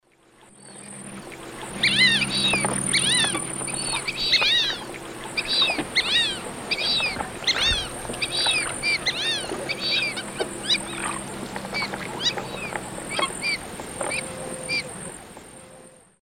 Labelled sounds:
Fulvous Whistling Duck (Dendrocygna bicolor)
- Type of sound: call, flight song
- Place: Manabí: La Segua marsh (Chone lakes), Ecuador
- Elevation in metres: 20